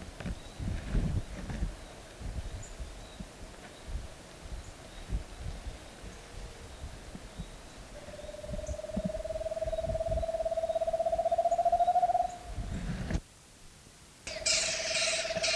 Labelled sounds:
Undulated Antpitta (Grallaria squamigera)
- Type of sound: song